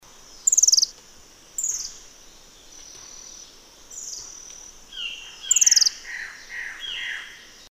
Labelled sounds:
Mountain Peltops (Peltops montanus)
- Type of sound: song
- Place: Arfak Mountain Trek, Ciraubri camp, Irian Jaya Barat, Indonesia
- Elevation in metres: 1800
- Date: 2009-07-18 15:00